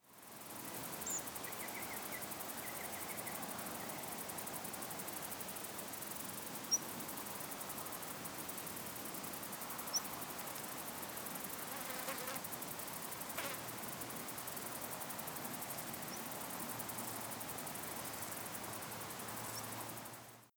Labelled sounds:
Tree Pipit (Anthus trivialis)
- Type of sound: flight call
- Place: Cordes-sur-Ciel, Tarn, Occitanie, France
- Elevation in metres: 280
- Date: 2019-08-24 11:15